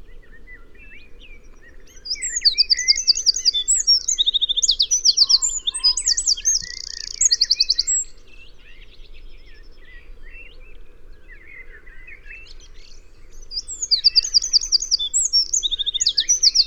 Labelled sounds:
Eurasian Wren (Troglodytes troglodytes)
- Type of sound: song